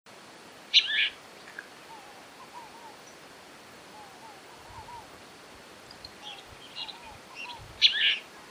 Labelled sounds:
Lesser Elaenia (Elaenia chiriquensis)
- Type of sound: song
- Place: Santa Rita do Novo Destino, Goiás, Chácara Jayrson, Brazil
- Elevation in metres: 500
- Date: 2017-09-08 08:10